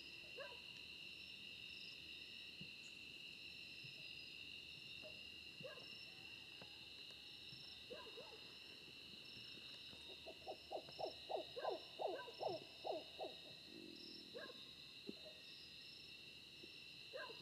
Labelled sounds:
Mottled Owl (Strix virgata)
- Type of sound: song